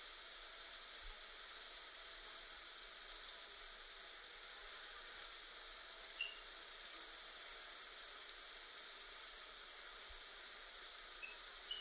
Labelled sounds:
Barred Fruiteater (Pipreola arcuata)
- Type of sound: song